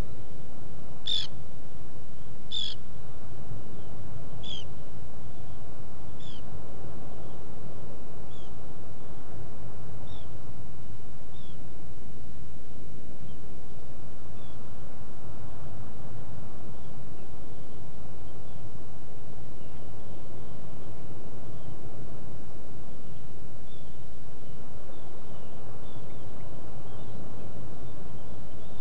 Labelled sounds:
Arctic Tern (Sterna paradisaea)
- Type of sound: flight call